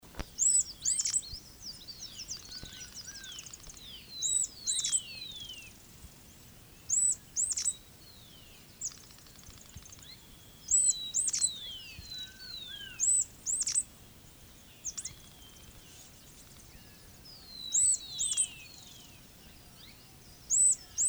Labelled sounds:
Tawny-rumped Tyrannulet (Phyllomyias uropygialis)
- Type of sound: song
- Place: 9km ENE Mindo, Pichincha, Ecuador
- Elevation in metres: 2200
- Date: 1997-07-20 06:00
- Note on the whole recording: Natural dawn song from unseen bird in bush in pasture